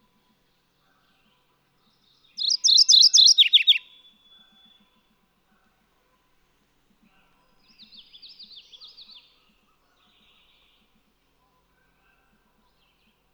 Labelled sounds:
Mourning Warbler (Geothlypis philadelphia)
- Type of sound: song